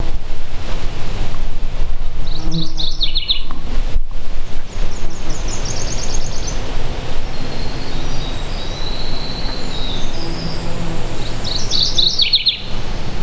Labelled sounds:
Mourning Warbler (Geothlypis philadelphia)
- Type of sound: song
- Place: Ensign Township (near Ensign), Delta County, Michigan, United States
- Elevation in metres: 220
- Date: 2023-06-09 10:00